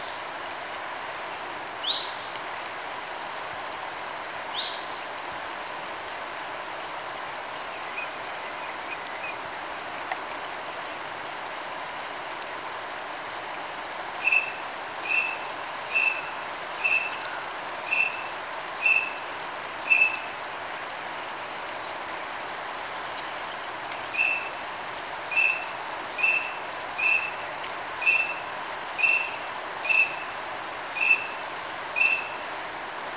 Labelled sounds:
Eurasian Teal (Anas crecca)
- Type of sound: call